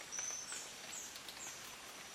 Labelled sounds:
Reddish Hermit (Phaethornis ruber)
- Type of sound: flight call
- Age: adult
- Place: Sinop, Cascalheiras - Mato Grosso, Brazil
- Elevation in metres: 340
- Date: 2023-02-18 7:53
- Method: in the hand